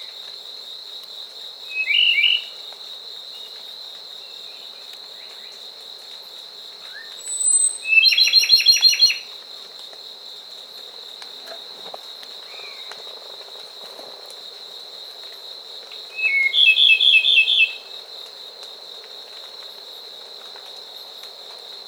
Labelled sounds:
Ryukyu Robin (Larvivora komadori)
- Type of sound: song